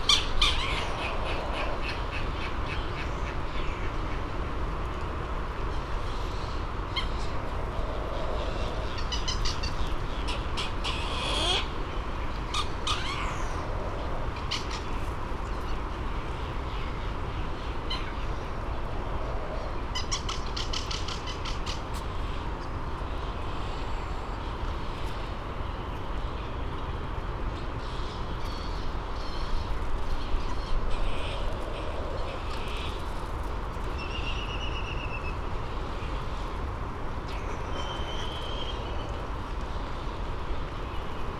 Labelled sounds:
Bonin Petrel (Pterodroma hypoleuca)